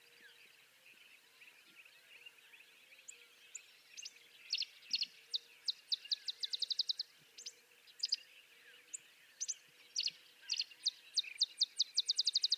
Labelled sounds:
Botteri's Sparrow (Peucaea botterii)
- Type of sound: dawn song